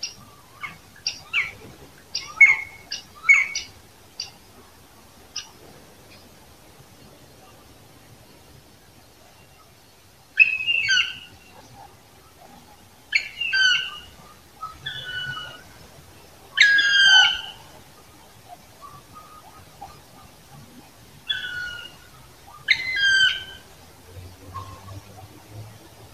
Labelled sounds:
Black Woodpecker (Dryocopus martius)